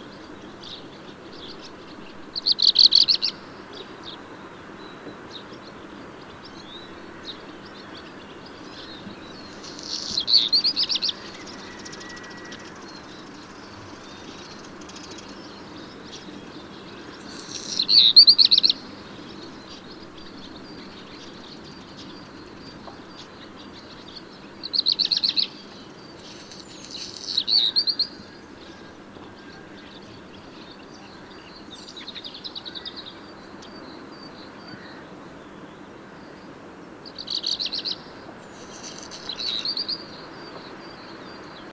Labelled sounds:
Black Redstart (Phoenicurus ochruros)
- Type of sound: song